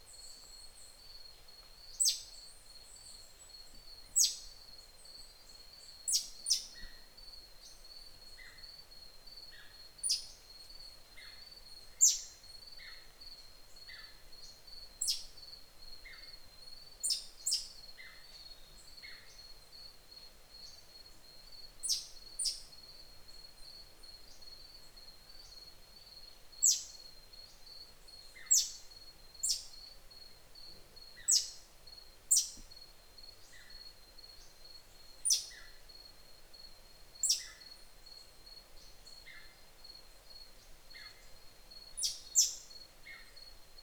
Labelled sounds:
Rufous Gnateater (Conopophaga lineata)
- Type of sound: call